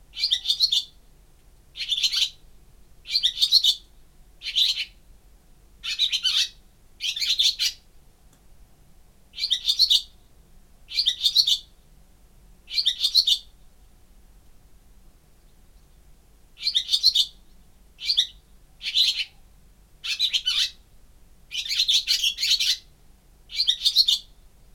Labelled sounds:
Barn Swallow (Hirundo rustica)
- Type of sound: call